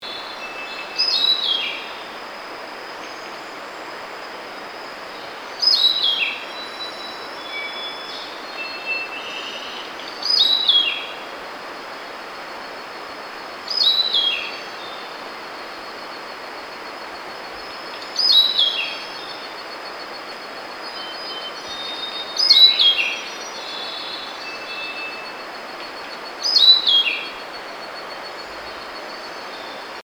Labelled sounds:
Black-headed Nightingale-Thrush (Catharus mexicanus)
- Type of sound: song
- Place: Cusuco National Park, Honduras
- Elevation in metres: 1600
- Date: 2016-06-16 10:15